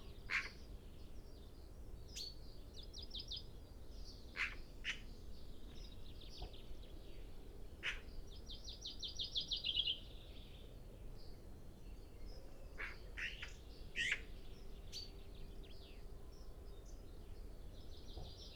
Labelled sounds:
Eurasian Magpie (Pica pica)
- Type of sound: call